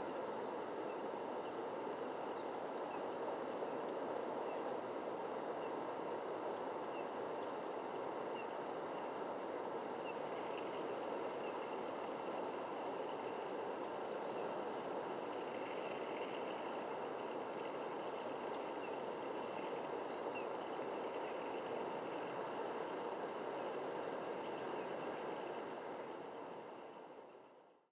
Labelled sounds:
Long-tailed Tit (Aegithalos caudatus)